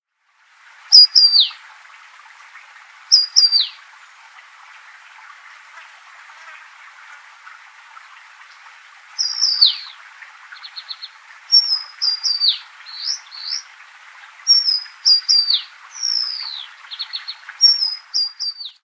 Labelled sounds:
Mountain Wagtail (Motacilla clara)
- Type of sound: duet, song
- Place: Bathurst, South Africa
- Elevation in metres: 260
- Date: 2017-03-11 11:50
- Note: Two birds calling from a forest stream